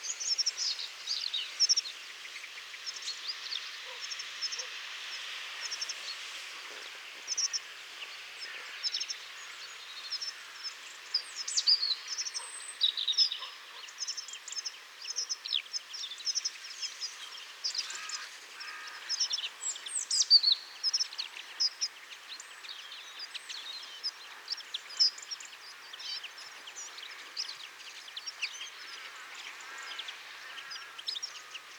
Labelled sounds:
Dunnock (Prunella modularis)
- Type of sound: flight call
- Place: Carolles, Manche, Normandie, France
- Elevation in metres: 40
- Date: 2021-10-23 09:00